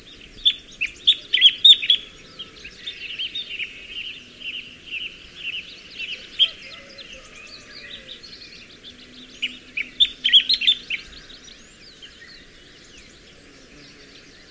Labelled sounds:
Collared Finchbill (Spizixos semitorques)
- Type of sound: call, song
- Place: Erlang, Sichuan, China
- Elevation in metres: 2400
- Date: 2015-06-08 10:30